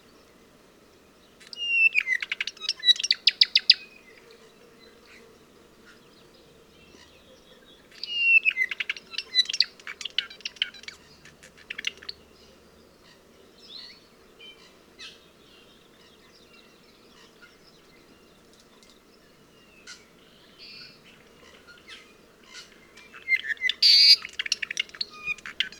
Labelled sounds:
Apapane (Himatione sanguinea)